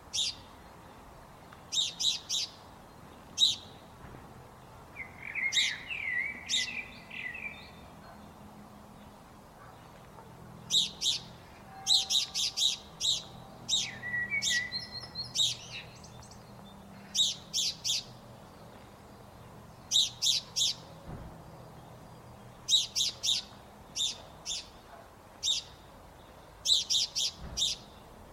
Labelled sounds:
Eurasian Tree Sparrow (Passer montanus)
- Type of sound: call
- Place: Brederolaan, Eindhoven, Noord-Brabant, Netherlands
- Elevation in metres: 20
- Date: 2019-04-21 07:23